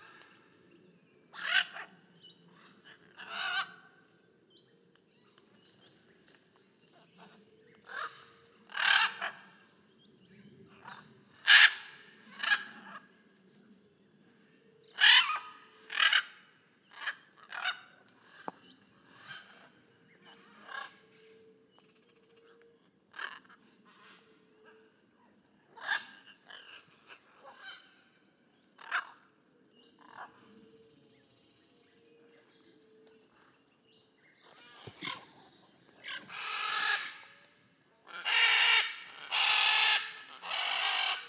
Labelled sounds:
Military Macaw (Ara militaris)
- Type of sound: call